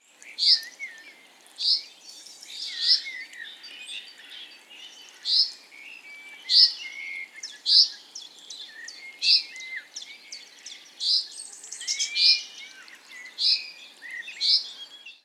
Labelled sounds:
Common Chaffinch (Fringilla coelebs)
- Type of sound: call
- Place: Maldon District (near Tiptree), Essex, England, United Kingdom
- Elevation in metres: 30
- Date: 2016-03-30 18:00
- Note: 'Rain' call